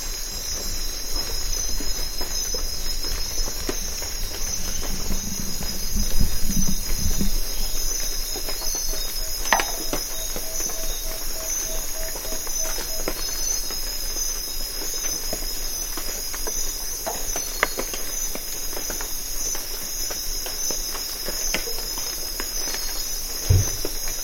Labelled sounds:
Tawny-bellied Screech Owl (Megascops watsonii)
- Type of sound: song